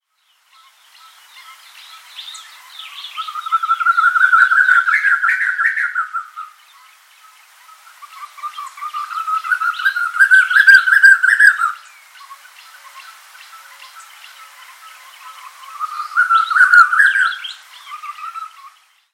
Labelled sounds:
Black Cuckoo (Cuculus clamosus)
- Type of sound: call
- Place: Port Alfred, Western District, Eastern Cape, South Africa
- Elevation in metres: 0
- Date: 2018-11-08 09:24
- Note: Two birds giving the "winding" call